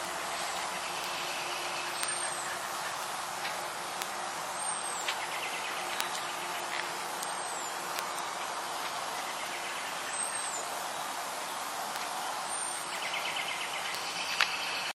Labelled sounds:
American Robin (Turdus migratorius)
- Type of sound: alarm call